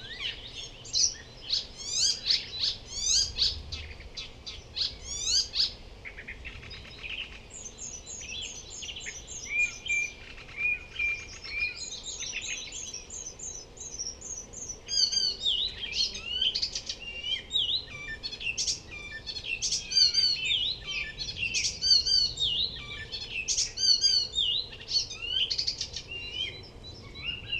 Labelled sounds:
Icterine Warbler (Hippolais icterina)
- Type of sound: song